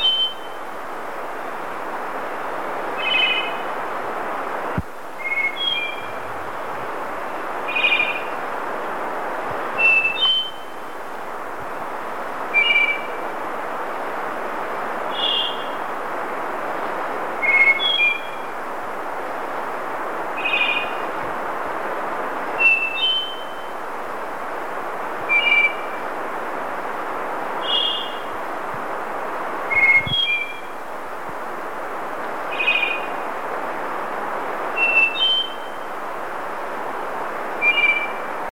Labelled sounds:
Speckled Nightingale-Thrush (Catharus maculatus)
- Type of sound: song